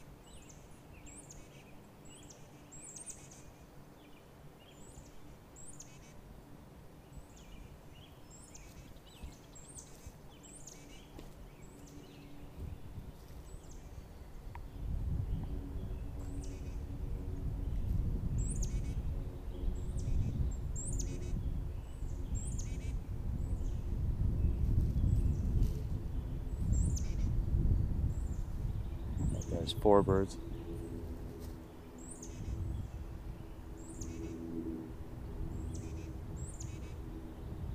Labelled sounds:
Tufted Titmouse (Baeolophus bicolor)
- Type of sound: call